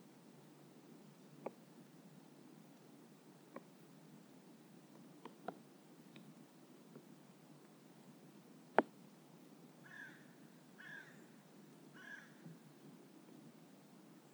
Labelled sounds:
Carrion Crow (Corvus corone)
- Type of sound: call